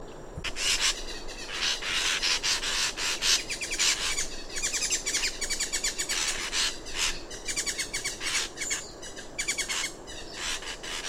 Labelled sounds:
Red-throated Ant Tanager (Habia fuscicauda)
- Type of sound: alarm call
- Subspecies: salvini
- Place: Valle Nacional road, Oaxaca, Mexico
- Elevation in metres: 1300
- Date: 2017-01-17 15:00